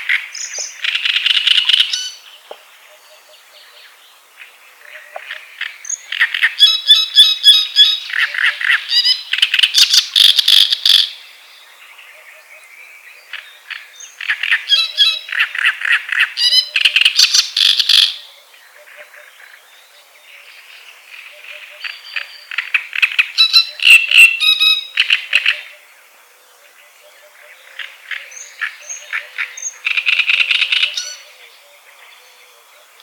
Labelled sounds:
Great Reed Warbler (Acrocephalus arundinaceus)
- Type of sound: song